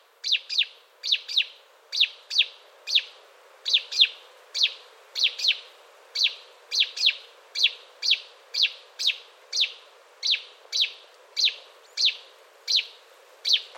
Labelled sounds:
Russet-capped Tesia (Tesia everetti)
- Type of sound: call
- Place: Poco Ranaka, Kabupaten Manggarai Timur, Nusa Tenggara Timur, Indonesia
- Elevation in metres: 2000
- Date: 2017-06-28 07:30